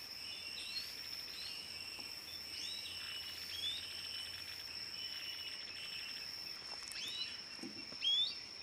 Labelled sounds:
Ochre-cheeked Spinetail (Synallaxis scutata)
- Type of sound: call, song
- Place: Trilha do tamanduá - Parque Estadual Altamiro de Moura Pacheco, Goianápolis - Goiás, Brazil
- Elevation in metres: 800
- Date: 2023-10-24 7:28